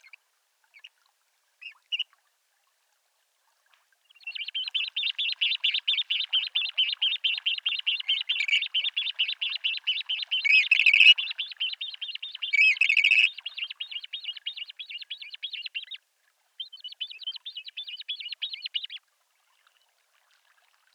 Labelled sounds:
Western Grebe (Aechmophorus occidentalis)